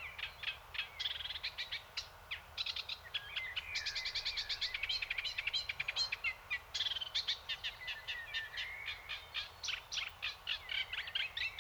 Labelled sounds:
Eurasian Reed Warbler (Acrocephalus scirpaceus)
- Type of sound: song